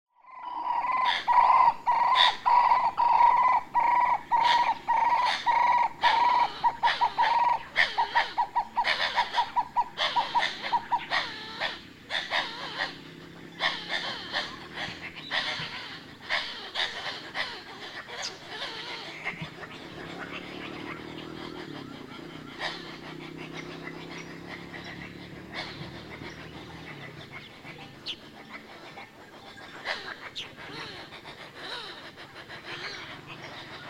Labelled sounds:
Violet Turaco (Tauraco violaceus)
- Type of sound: call, song
- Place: Janjanbureh, Janjanbureh, Central River, Gambia
- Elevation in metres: 10
- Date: 2018-06-22 17:00